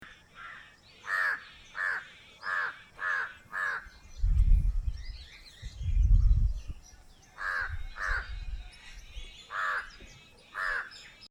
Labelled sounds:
Indian Jungle Crow (Corvus culminatus)
- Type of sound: call
- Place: Pune, Pune, Maharashtra, India
- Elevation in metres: 600
- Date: 2013-11-27 08:43
- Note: Habitat: Lake side grove of Acasia trees. Bird perched on a tree